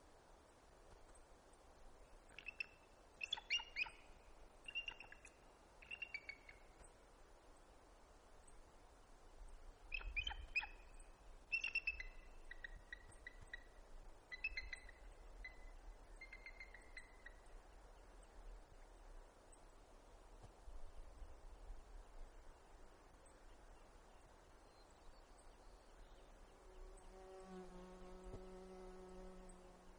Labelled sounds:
Bald Eagle (Haliaeetus leucocephalus)
- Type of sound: call
- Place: Walker Lake Swan Island, Alaska, United States
- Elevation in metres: 218
- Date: 2014-06-15